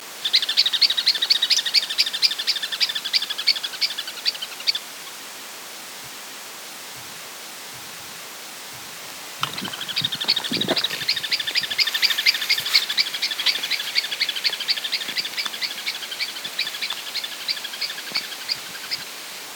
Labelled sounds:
Campo Miner (Geositta poeciloptera)
- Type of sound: song
- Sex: male
- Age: adult
- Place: Pompéu, Pompéu, Minas Gerais, Brazil
- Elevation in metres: 700
- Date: 2017-05-06 13:00